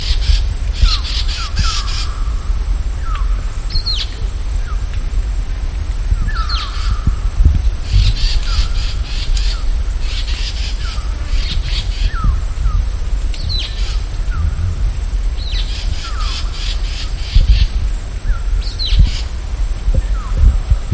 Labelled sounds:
White-bellied Cuckooshrike (Coracina papuensis)
- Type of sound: call
- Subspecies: papuensis
- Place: Amamapare, Freeport, Papua, Indonesia
- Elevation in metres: 10
- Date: 1997-02-12 10:30